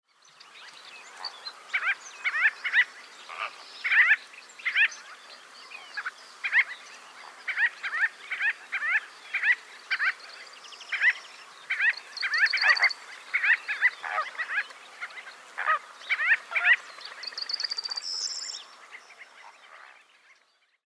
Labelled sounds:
Gull-billed Tern (Gelochelidon nilotica)
- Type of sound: call
- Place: Sierra Sur (near Lantejuela), Sevilla, Andalucía, Spain
- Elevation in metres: 150
- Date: 2019-04-14 11:00